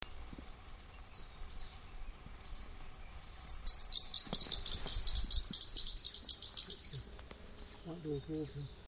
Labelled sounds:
Santa Marta Brushfinch (Atlapetes melanocephalus)
- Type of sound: call
- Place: RNA El Dorado, Sierra de Santa Marta, Magdalena, Colombia
- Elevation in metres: 1800
- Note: No alternative dawn song of this population was heard